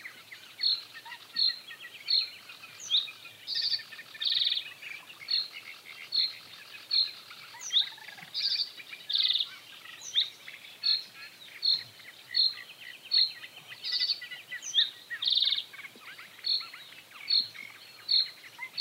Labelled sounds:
Little Crake (Zapornia parva)
- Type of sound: female song